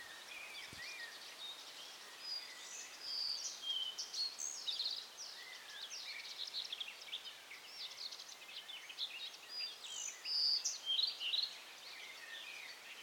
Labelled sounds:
European Pied Flycatcher (Ficedula hypoleuca)
- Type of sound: imitation, song
- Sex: male
- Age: adult
- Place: Södra lunden, Ottenby, Öland, Sweden
- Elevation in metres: 10
- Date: 2021-06-08 14:00
- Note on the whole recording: Imitate collared flycatcher very good